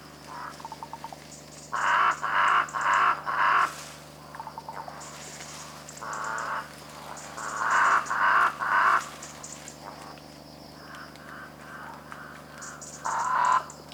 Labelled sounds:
Brown-necked Raven (Corvus ruficollis)
- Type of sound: call